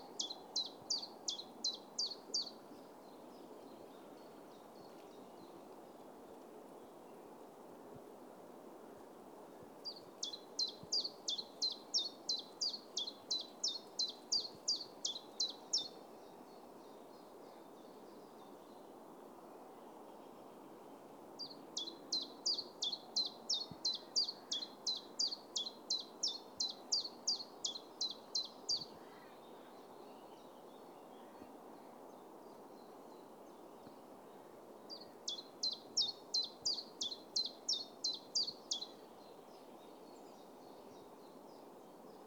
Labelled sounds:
Common Chiffchaff (Phylloscopus collybita)
- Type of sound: song